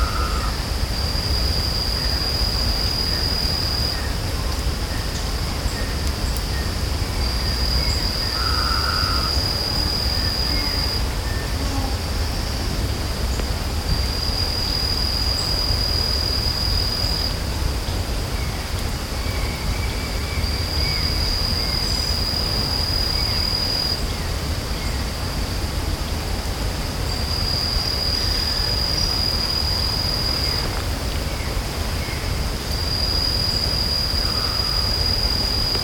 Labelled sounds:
Northern Bentbill (Oncostoma cinereigulare)
- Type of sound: song